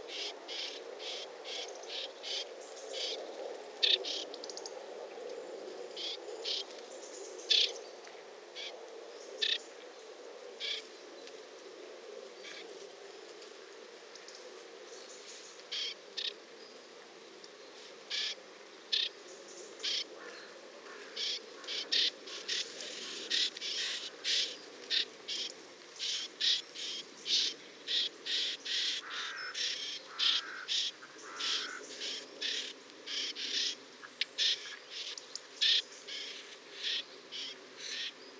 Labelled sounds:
Marsh Warbler (Acrocephalus palustris)
- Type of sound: begging call